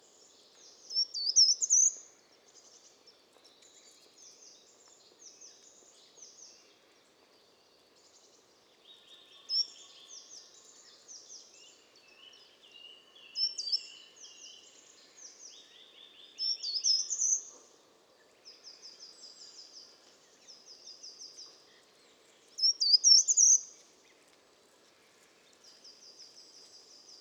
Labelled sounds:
Short-toed Treecreeper (Certhia brachydactyla)
- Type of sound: song
- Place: Ville-d'Avray, Hauts-de-Seine, Île-de-France, France
- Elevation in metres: 130
- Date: 2020-03-28 10:00